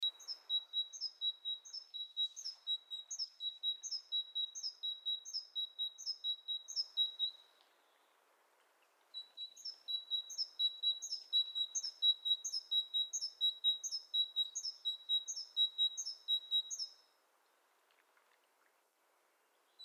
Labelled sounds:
Great Tit (Parus major)
- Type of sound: song
- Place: Stange, Hedmark, Norway
- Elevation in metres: 150
- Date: 2016-05-02 15:50